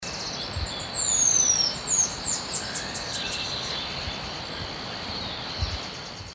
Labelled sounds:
Montane Woodcreeper (Lepidocolaptes lacrymiger)
- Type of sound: song
- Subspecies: aequatorialis
- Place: Pichincha: ridge between Río Mindo and Río Nambillo, 3 km SE Mindo, Ecuador
- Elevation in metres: 1500
- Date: 1995-01-15 06:15